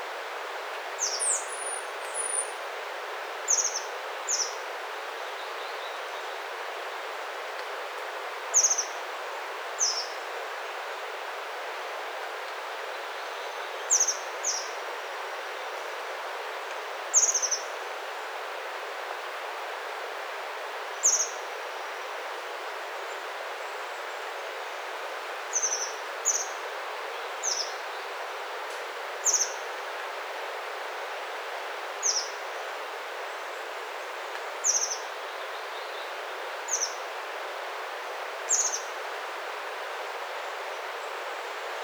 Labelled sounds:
Handsome Flycatcher (Nephelomyias pulcher)
- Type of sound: call